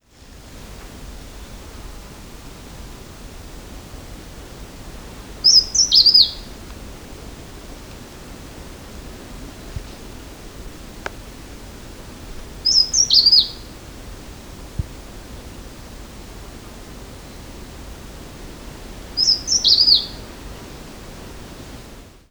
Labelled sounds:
Chestnut-headed Tesia (Cettia castaneocoronata)
- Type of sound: song
- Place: Doi Ang Khang, Chiang Mai, Thailand
- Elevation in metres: 1600
- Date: 1991-03-26